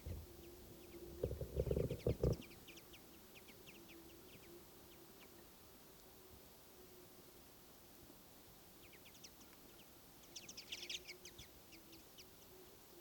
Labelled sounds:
Twite (Linaria flavirostris)
- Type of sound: call